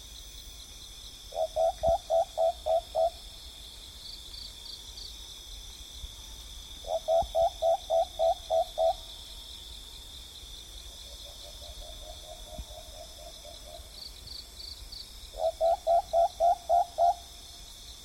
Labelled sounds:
Alor Boobook (Ninox plesseni)
- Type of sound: song